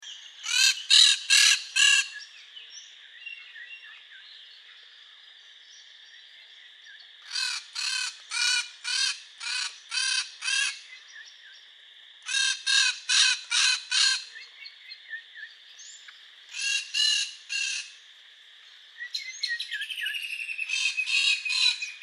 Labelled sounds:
Peach-fronted Parakeet (Eupsittula aurea)
- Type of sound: call
- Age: adult
- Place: Barba Azul Nature Reserve, Beni, Bolivia
- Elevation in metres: 150
- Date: 2021-11-17 13:51